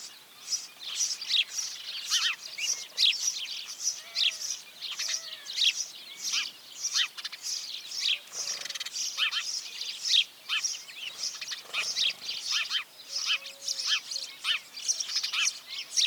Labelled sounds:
House Sparrow (Passer domesticus)